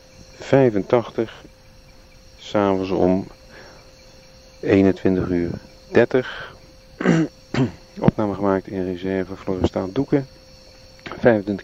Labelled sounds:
Osteocephalus oophagus